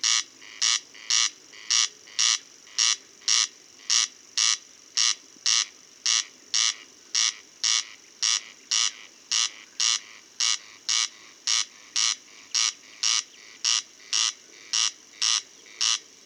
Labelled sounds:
Corn Crake (Crex crex)
- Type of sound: song